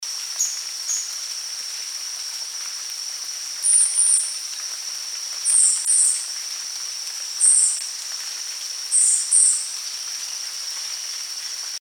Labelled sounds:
Olive-backed Flowerpecker (Prionochilus olivaceus)
- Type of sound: call
- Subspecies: samarensis
- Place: Near waterfall trail, Samar National Park, Eastern Visayas, Philippines
- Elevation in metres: 190
- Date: 2020-02-21 08:00